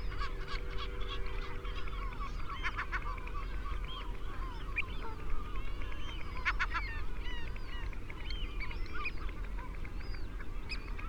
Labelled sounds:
Eurasian Oystercatcher (Haematopus ostralegus)